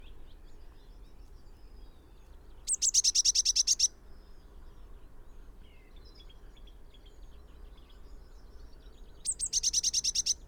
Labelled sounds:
Eurasian Blue Tit (Cyanistes caeruleus)
- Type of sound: song
- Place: Ryedale District (near West Lutton), North Yorkshire, England, United Kingdom
- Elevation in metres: 100
- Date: 2016-02-29 07:34
- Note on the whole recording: Blue tit song ... not filtered ... parabolic ... background noise